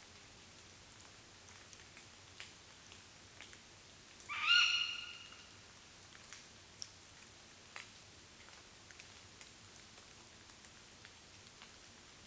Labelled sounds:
Tawny Owl (Strix aluco)